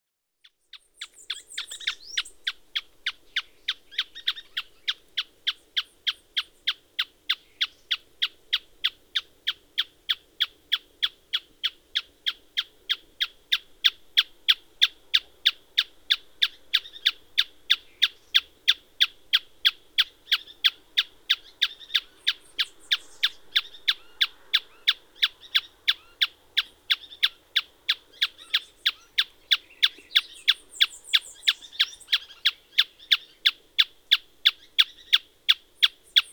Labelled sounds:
Diamantina Tapaculo (Scytalopus diamantinensis)
- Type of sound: song
- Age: adult
- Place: Andaraí, Bahia, Brazil
- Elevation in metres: 1100
- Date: 2020-07-12 08:30